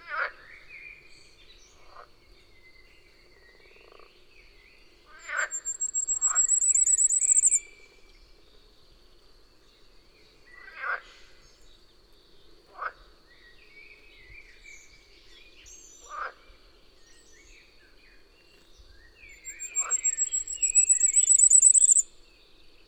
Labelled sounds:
Common Firecrest (Regulus ignicapilla)